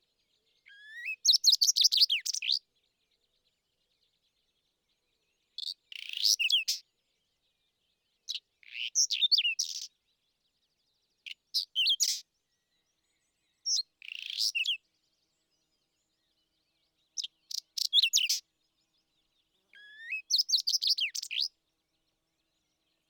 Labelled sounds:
Whinchat (Saxicola rubetra)